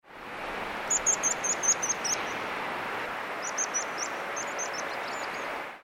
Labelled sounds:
Meadow Pipit (Anthus pratensis)
- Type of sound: call, waves breaking at background
- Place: Nemiña trasduna, Muxía, Galicia, Spain
- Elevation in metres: 20
- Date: 2021-12-18 10:30